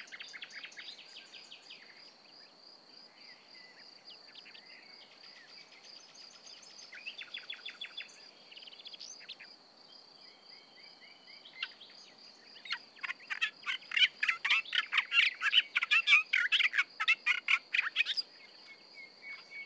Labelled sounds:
Olive-tree Warbler (Hippolais olivetorum)
- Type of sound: song